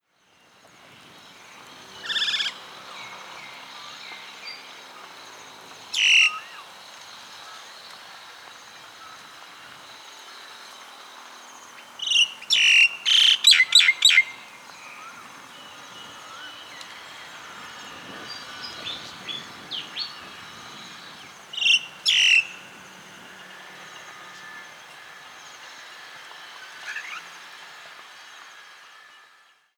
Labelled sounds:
Common Myna (Acridotheres tristis)
- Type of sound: song
- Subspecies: tristis
- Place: KMUTT, Bangkhunthien Campus, Bangkok, Thailand
- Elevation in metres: 0
- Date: 2018-04-08 17:40
- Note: A pair of birds about 10m from microphone. Sunda Pied Fantail at 0:18